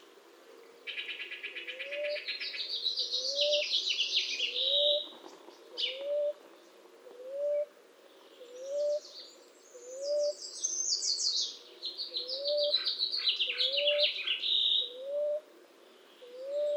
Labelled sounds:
Common Ground Dove (Columbina passerina)
- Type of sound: song